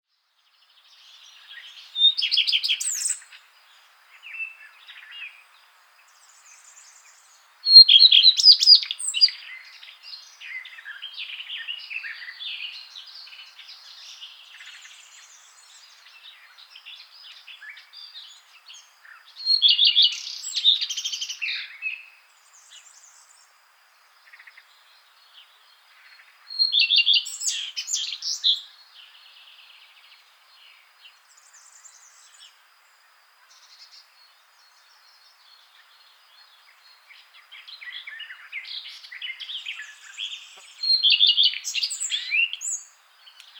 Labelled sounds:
Common Redstart (Phoenicurus phoenicurus)
- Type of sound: song
- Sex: male
- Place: Gmina Wieczfnia Kościelna (near Mława), mławski, mazowieckie, Poland
- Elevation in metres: 140
- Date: 2014-05-14 09:30